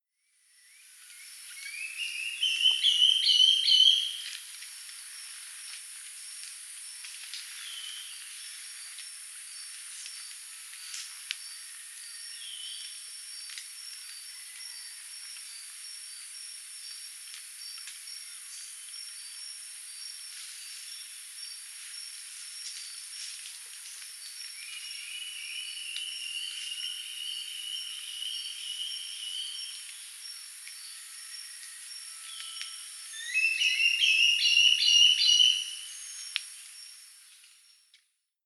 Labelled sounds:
Dusky Broadbill (Corydon sumatranus)
- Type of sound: call
- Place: nr. Lesan Protection Forest, Kabupaten Berau, Kalimantan Timur, Indonesia
- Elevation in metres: 90
- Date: 2019-07-16 09:00